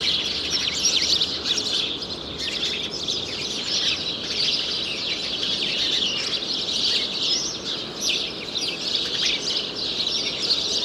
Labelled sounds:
House Sparrow (Passer domesticus)
- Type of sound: call, traffic noises
- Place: Great Britain (near Saint Mellons), Cardiff, Wales, United Kingdom
- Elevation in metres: 10
- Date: 2023-11-22 12:06